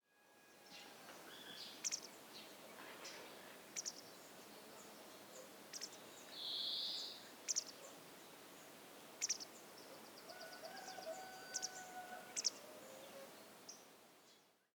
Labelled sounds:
White Wagtail (Motacilla alba)
- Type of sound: call
- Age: juvenile
- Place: Gmina Narewka (near Siemianówka), Powiat hajnowski, Podlaskie, Poland
- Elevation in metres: 150
- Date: 2021-07-22 05:00